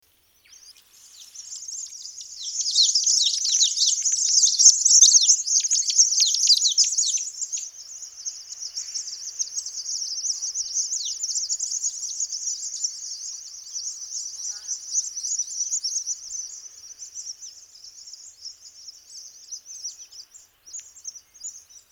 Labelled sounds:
New Holland Honeyeater (Phylidonyris novaehollandiae)
- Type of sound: call
- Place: Barren Grounds Nature Reserve, New South Wales, Australia
- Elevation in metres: 600
- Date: 2016-01-11 07:30
- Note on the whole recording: calls from a large flock of this species moving through fairly short, dense woodland at the edge of open heath